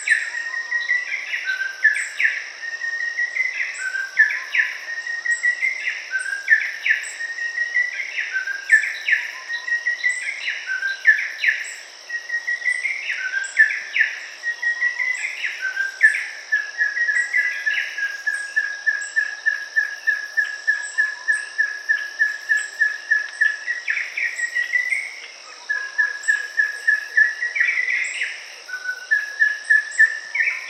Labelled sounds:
Sri Lanka Spurfowl (Galloperdix bicalcarata)
- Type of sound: song